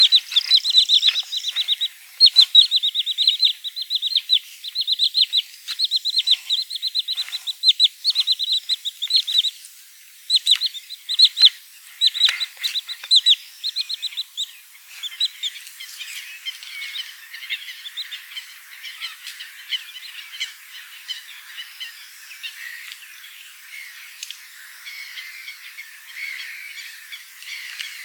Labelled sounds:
Wood Sandpiper (Tringa glareola)
- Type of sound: flight call
- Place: Lansargues, Hérault, Occitanie, France
- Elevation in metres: 0
- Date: 2017-03-26 17:00